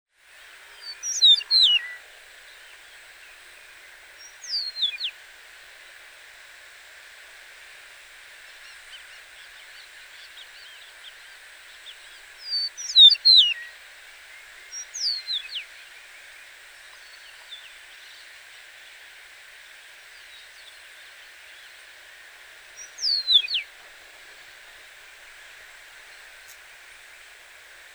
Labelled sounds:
Eastern Meadowlark (Sturnella magna)
- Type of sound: call, song
- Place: Bagaces, Guanacaste, Costa Rica
- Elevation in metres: 20
- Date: 2013-05-25 14:10